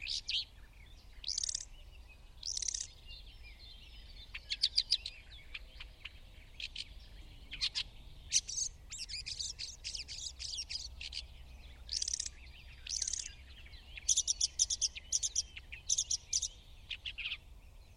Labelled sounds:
Red-backed Shrike (Lanius collurio)